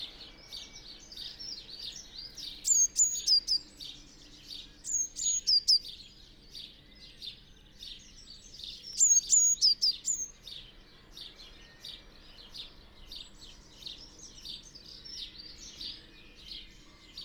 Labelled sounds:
Eurasian Blue Tit (Cyanistes caeruleus)
- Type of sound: call
- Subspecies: obscurus
- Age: adult
- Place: Ryedale District, (near Helperthorpe), North Yorkshire, England, United Kingdom
- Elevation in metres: 80
- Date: 2020-04-16 05:28
- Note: Blue tit call ... dpa 4060s in parabolic to MixPre3 ... not filtered ... background noise